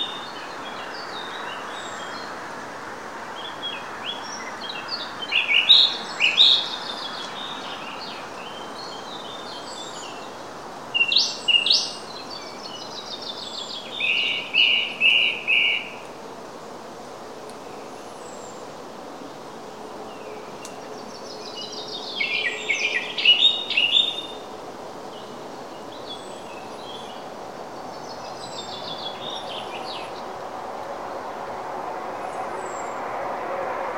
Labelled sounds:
Song Thrush (Turdus philomelos)
- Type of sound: song